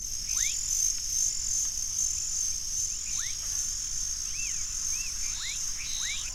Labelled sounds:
Black-capped Donacobius (Donacobius atricapilla)